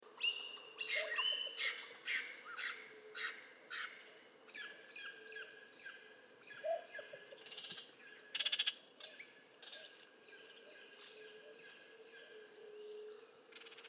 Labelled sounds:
Russet-crowned Motmot (Momotus mexicanus)
- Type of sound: call
- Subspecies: mexicanus
- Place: Panuco Road, Sinaloa, Mexico
- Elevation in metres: 600
- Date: 2019-04-19 06:26
- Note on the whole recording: first two single calls are followed by three soft tup notes; excited interactions of three birds at close range after 0:33, with more in the background